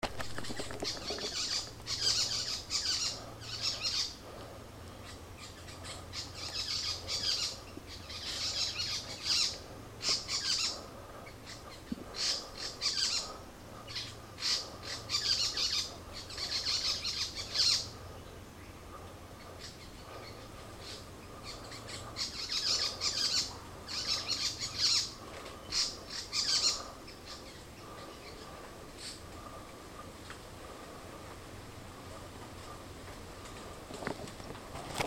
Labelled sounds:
Spectacled Monarch (Symposiachrus trivirgatus)
- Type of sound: call
- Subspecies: melanorrhous
- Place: Cassowary House, Kuranda, Queensland, Australia
- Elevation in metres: 360
- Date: 2013-09-25 16:30
- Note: Two birds calling, maybe a pair?